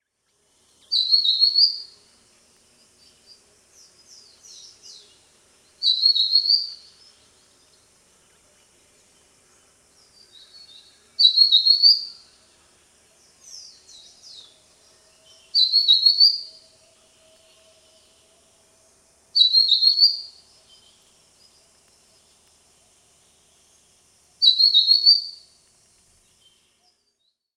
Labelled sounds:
Grey-headed Canary-flycatcher (Culicicapa ceylonensis)
- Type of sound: song
- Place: near Borneo Rainforest Lodge, Danum Valley, Sabah, Malaysia
- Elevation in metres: 180
- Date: 2015-07-22 10:00